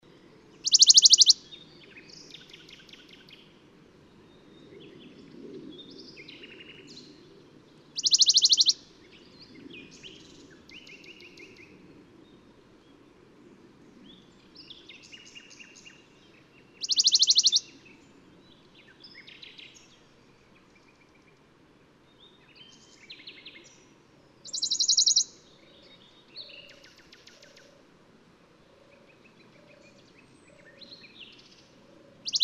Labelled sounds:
Western Bonelli's Warbler (Phylloscopus bonelli)
- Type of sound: song
- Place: El Baix Llobregat (near Abrera), Barcelona, Catalunya, Spain
- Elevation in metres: 90
- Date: 2019-05-18 09:30